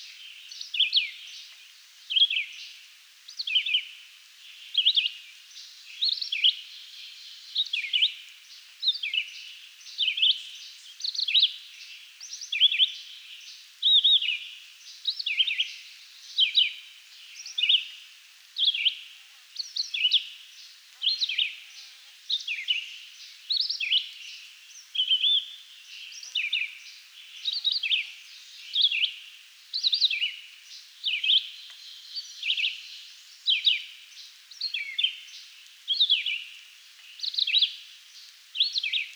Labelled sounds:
Red-eyed Vireo (Vireo olivaceus)
- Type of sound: song